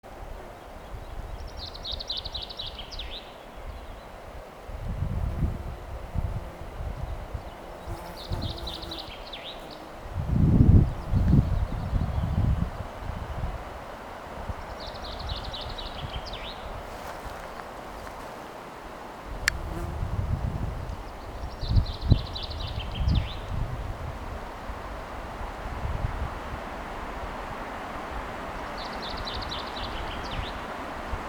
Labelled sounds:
Common Chaffinch (Fringilla coelebs)
- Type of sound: aberrant, song
- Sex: male
- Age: adult
- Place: Yamanchurino, Yalchiksky District, Chuvashia Republic, Russian Federation
- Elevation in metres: 110
- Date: 2022-06-26 13:30